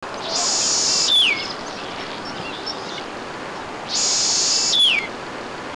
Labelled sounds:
Mourning Sierra Finch (Rhopospina fruticeti)
- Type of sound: song
- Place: Huacarpay surrounding area - Cusco, Peru
- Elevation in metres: 3130
- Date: 2008-01-27 08:00